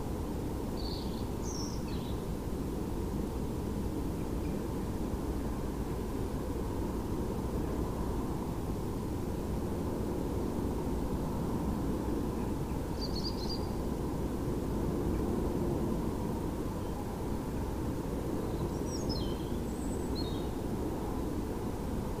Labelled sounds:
European Robin (Erithacus rubecula)
- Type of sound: song, subsong
- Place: Roosendaal, Roosendaal, Noord-Brabant, Netherlands
- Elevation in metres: 10
- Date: 2020-10-10 06:57
- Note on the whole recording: De opname is niet aangepast. De biotoop is een boomrijke woonwijk in stad